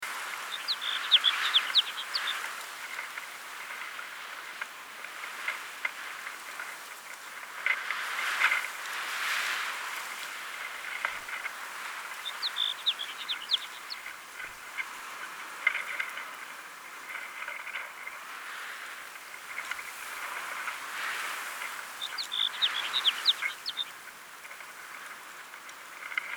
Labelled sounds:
Sagebrush Sparrow (Artemisiospiza nevadensis)
- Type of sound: song
- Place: Quilomene Wildlife Area, Kittitas Co., WA, United States
- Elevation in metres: 650
- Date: 2015-06-18 19:03